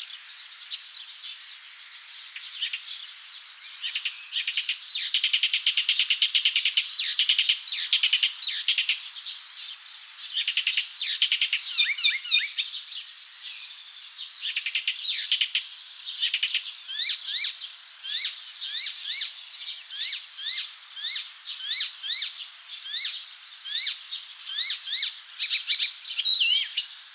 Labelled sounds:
Icterine Warbler (Hippolais icterina)